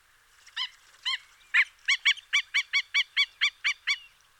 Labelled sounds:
Black-necked Stilt (Himantopus mexicanus)
- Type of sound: alarm call, flight call
- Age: adult
- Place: Topolobampo, Ahome, Sinaloa, Mexico
- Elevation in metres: 0
- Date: 2020-03-03 08:30